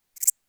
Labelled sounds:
Transylvanian Dark Bush-cricket (Pholidoptera transsylvanica)